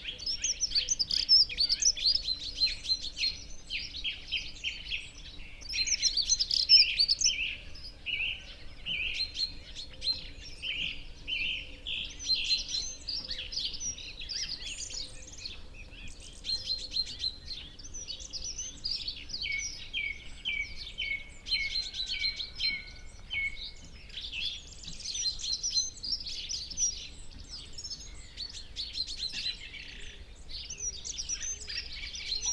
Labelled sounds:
Common Chaffinch (Fringilla coelebs)
- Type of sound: call